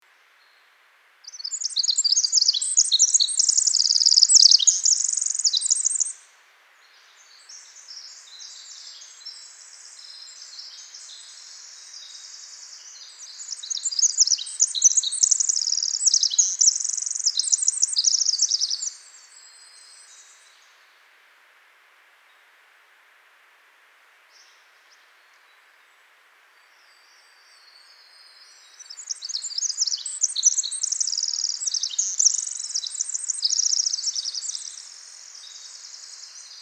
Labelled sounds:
Pacific Wren (Troglodytes pacificus)
- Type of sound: song
- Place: Olympic National Forest (near Montesano), Mason County, Washington, United States
- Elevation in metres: 220
- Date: 2014-05-14 10:00